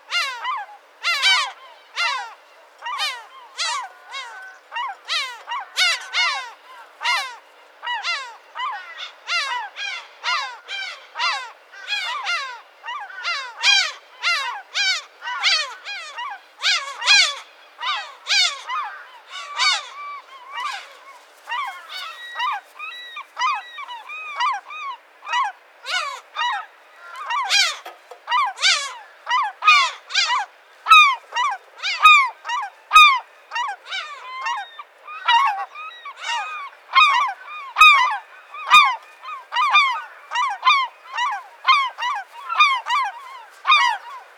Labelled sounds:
Slaty-backed Gull (Larus schistisagus)
- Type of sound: call